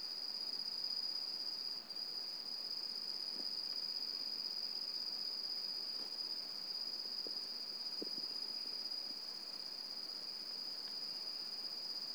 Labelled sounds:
Gymnogryllus leucostictus
- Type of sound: calling song